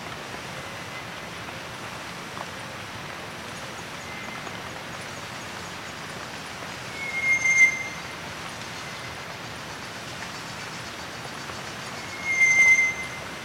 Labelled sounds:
Spangled Drongo (Dicrurus bracteatus)
- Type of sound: call